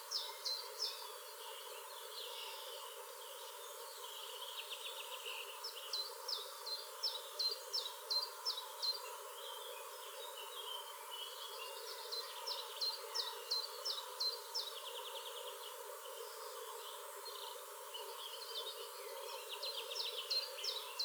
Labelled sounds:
Common Chiffchaff (Phylloscopus collybita)
- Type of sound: song